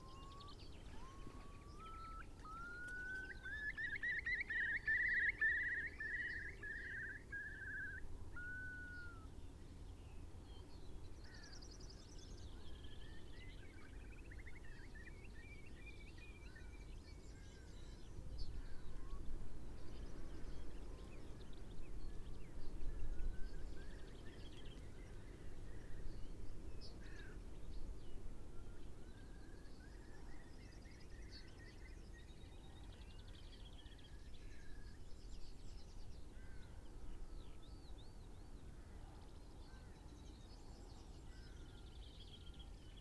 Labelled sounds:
Eurasian Curlew (Numenius arquata)
- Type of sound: flight call, song
- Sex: male
- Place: Ryedale District (near Helperthorpe), North Yorkshire, England, United Kingdom
- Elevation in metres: 80
- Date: 2014-04-16 07:33
- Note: Curlew flight song ... not filtered ... parabolic